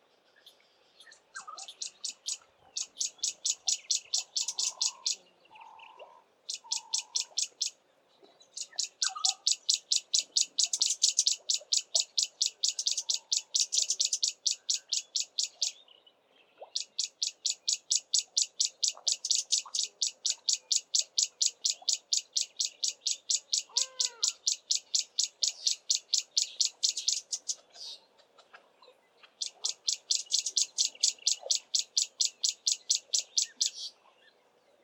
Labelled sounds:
Tawny-flanked Prinia (Prinia subflava)